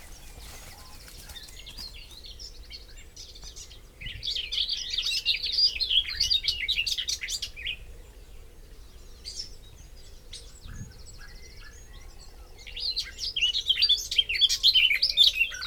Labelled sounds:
Garden Warbler (Sylvia borin)
- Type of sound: song